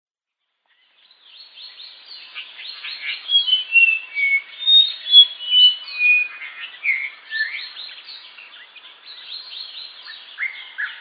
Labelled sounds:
Brown-throated Wattle-eye (Platysteira cyanea)
- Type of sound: song
- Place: KEEP Bandas, Kakamega Forest, Kenya
- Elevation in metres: 1625
- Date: 2012-02-28 7:00